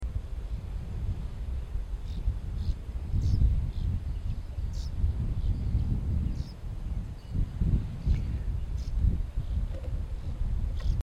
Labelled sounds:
Fairy Martin (Petrochelidon ariel)
- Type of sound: call
- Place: Werribee Treatment Plant, Victoria, Australia
- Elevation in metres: 0
- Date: 2015-02-21 15:00
- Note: Several birds near a drain under the road where they are know to nest